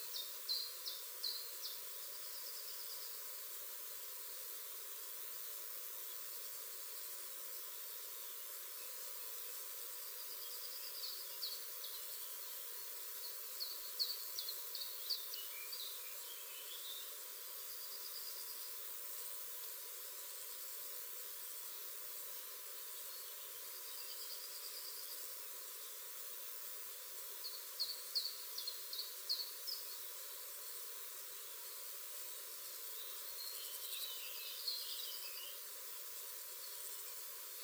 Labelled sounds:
Common Chiffchaff (Phylloscopus collybita)
- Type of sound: song